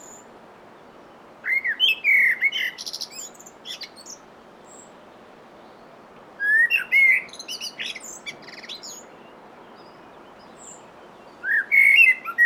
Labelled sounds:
Common Blackbird (Turdus merula)
- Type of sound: song